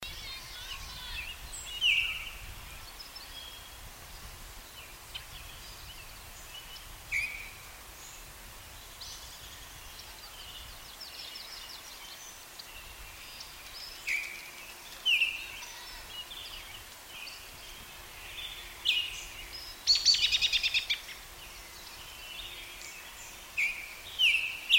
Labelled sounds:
Baltimore Oriole (Icterus galbula)
- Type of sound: song
- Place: Croton Point Park, Croton-on-Hudson, Westchester County, New York, United States
- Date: 2014-05-04 17:15
- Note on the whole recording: Very close male; at one point this male and another started singing identical songs. I have observed this before in this species